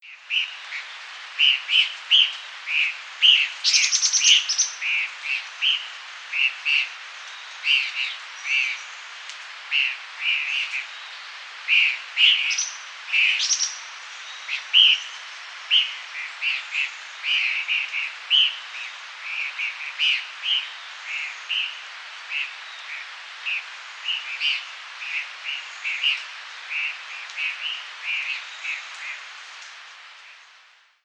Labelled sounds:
Rusty-fronted Barwing (Actinodura egertoni)
- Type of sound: call
- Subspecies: ripponi
- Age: adult
- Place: Pianma road, Nujiang, Yunnan, China
- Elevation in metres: 2900
- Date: 2019-12-28 16:00